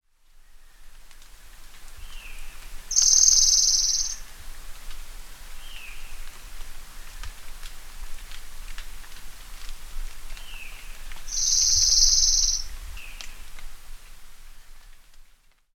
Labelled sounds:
White-sided Flowerpiercer (Diglossa albilatera)
- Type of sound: song
- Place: Alto de Ventanas, Colombia
- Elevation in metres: 2800